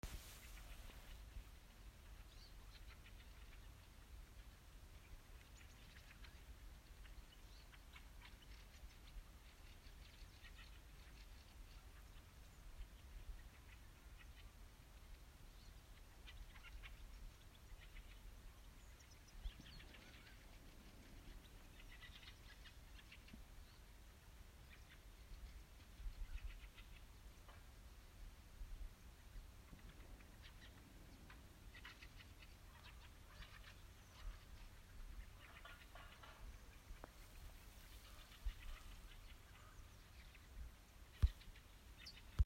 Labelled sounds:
Fieldfare (Turdus pilaris)
- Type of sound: call
- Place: Uppsala, Uppsala län, Sweden
- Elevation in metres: 10
- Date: 2019-11-02 14:30